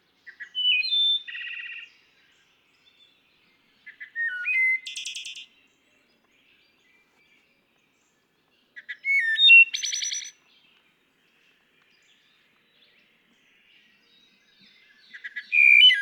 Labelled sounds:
Wood Thrush (Hylocichla mustelina)
- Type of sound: dawn song